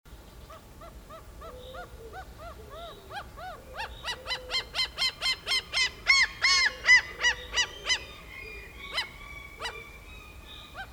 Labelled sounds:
Common Gull (Larus canus)
- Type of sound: call
- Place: Korshavn, Denmark
- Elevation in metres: 0
- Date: 2023-05-04 13:50